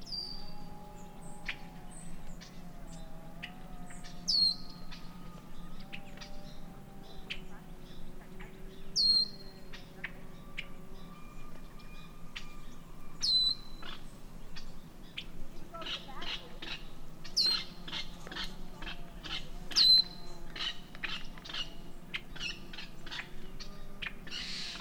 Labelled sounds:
Red-winged Blackbird (Agelaius phoeniceus)